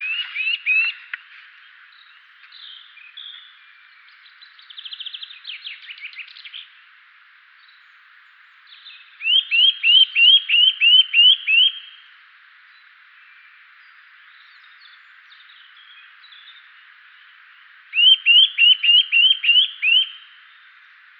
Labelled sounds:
Eurasian Nuthatch (Sitta europaea)
- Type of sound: song
- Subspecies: caesia
- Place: Schlosspark Buch, Berlin, Germany
- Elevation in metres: 60
- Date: 2013-03-24 08:35
- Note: slow type of song